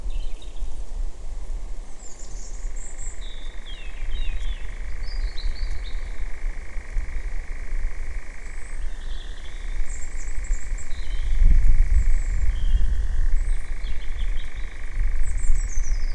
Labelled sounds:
European Nightjar (Caprimulgus europaeus)
- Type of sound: call, song
- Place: Bishops Wood, near Chipnall, Shropshire/Staffordshire, England, United Kingdom
- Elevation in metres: 140
- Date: 2020-05-31 21:30